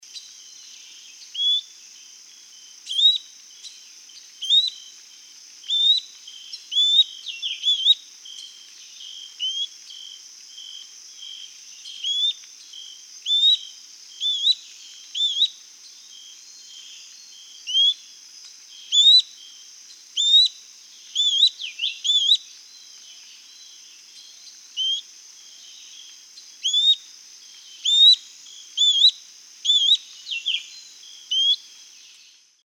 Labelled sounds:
Grey-crowned Flatbill (Tolmomyias poliocephalus)
- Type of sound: song
- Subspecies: sclateri
- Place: Parque Nacional da Amazônia, Brazil
- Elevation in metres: 50
- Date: 2000-09-06 06:29